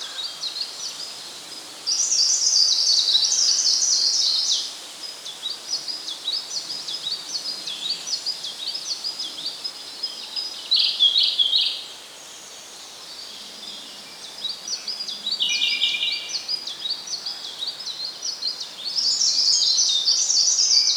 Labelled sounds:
Common Chiffchaff (Phylloscopus collybita)
- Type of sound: song